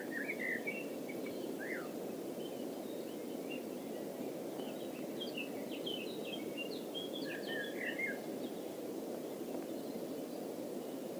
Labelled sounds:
Common Blackbird (Turdus merula)
- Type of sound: song